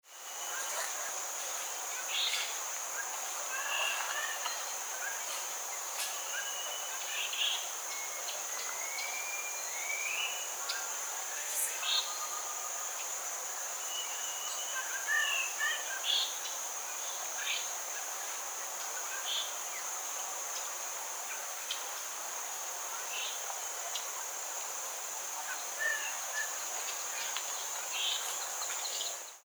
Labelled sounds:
Xavier's Greenbul (Phyllastrephus xavieri)
- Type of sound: call
- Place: Kirimia, Semuliki National Park, Bundibugyo, Western Region, Uganda
- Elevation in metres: 700
- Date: 2015-03-09 09:44